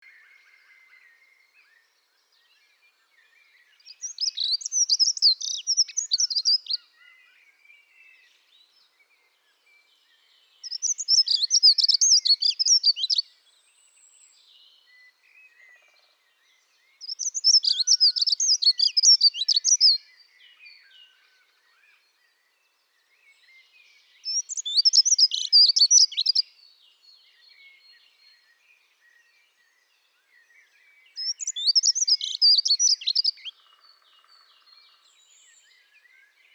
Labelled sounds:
Dunnock (Prunella modularis)
- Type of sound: song
- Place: La Piarre, Hautes-Alpes, Provence-Alpes-Côte d'Azur, France
- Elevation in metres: 1200
- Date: 2013-04-18 10:00